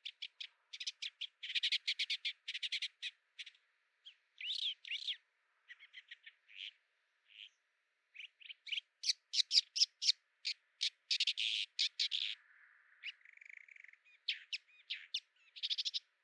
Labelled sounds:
Woodchat Shrike (Lanius senator)
- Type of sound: song